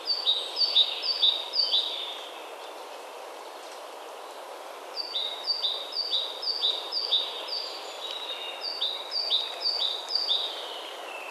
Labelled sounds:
Great Tit (Parus major)
- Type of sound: song